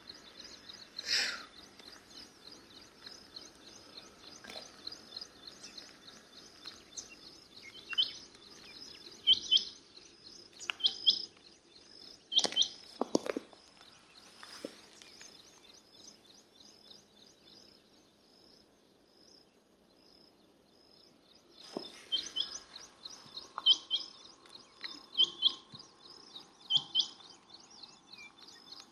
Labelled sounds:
Rain Quail (Coturnix coromandelica)
- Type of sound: call